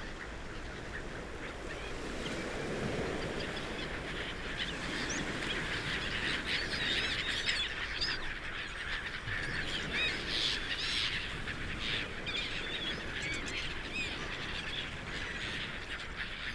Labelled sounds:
Black-headed Gull (Chroicocephalus ridibundus)